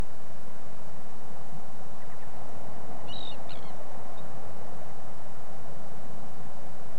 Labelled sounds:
Sandwich Tern (Thalasseus sandvicensis)
- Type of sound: nocturnal flight call
- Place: Derrynafinnia, County Cork, Ireland
- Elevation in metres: 0
- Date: 2021-07-18 00:00